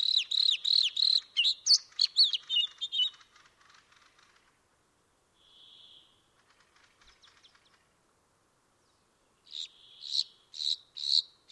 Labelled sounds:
Bluethroat (Luscinia svecica)
- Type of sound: song